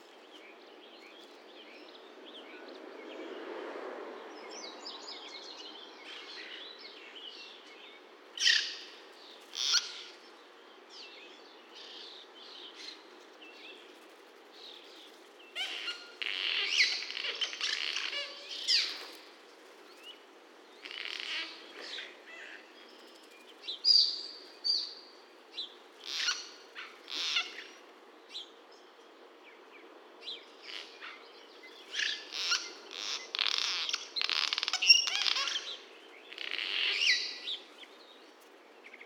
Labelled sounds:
American Cliff Swallow (Petrochelidon pyrrhonota)